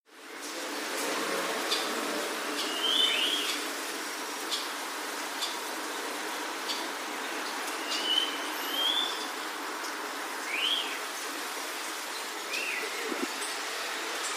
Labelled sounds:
Common Starling (Sturnus vulgaris)
- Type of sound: call, song
- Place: Villeurbanne, Rhône, Auvergne-Rhône-Alpes, France
- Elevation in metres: 180
- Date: 2016-10-11 10:00
- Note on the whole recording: Recorded using mobile phone in AAC format and converted to MP3 using Audacity for editing. Highpass filter 300 hz. Recorded in courtyard with two trees. First part of same recording as XC354240